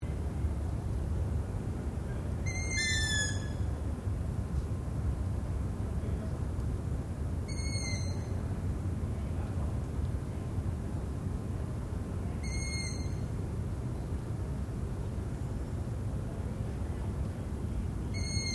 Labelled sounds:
Long-eared Owl (Asio otus)
- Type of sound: begging call, call
- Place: Driel, Overbetuwe, Gelderland, Netherlands
- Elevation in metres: 10
- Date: 2021-06-18 23:00